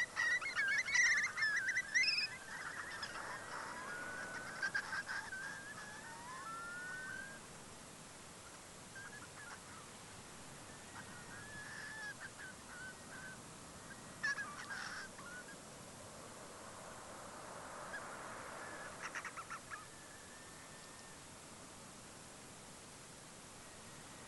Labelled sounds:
Eurasian Whimbrel (Numenius phaeopus)
- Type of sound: chatter